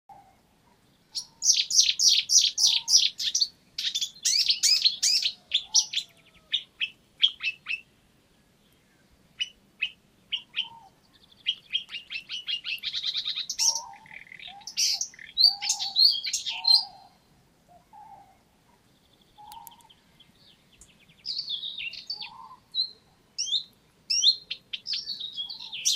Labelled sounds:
Marsh Warbler (Acrocephalus palustris)
- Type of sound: song
- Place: Oder-Spree (near Storkow (Mark)), Brandenburg, Germany
- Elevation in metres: 40
- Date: 2019-06-01 05:16